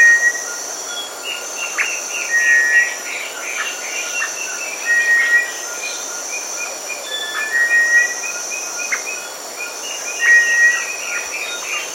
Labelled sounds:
Cinereous Tinamou (Crypturellus cinereus)
- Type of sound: song